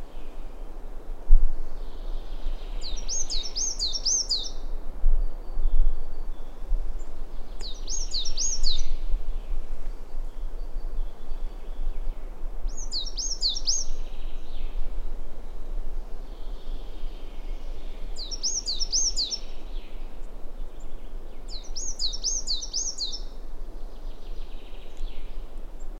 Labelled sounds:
Coal Tit (Periparus ater)
- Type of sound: song